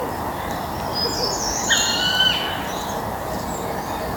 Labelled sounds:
Black Woodpecker (Dryocopus martius)
- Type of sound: call
- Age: adult
- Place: Vordenstein (near Schoten), Antwerpen, Vlaams Gewest, Belgium
- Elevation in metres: 10
- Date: 2019-05-12